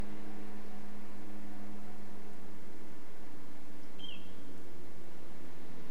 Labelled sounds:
Little Ringed Plover (Charadrius dubius)
- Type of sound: nocturnal flight call
- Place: La Roche-sur-Yon, Vendée, Pays de la Loire, France
- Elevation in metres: 60
- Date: 2020-06-16 23:28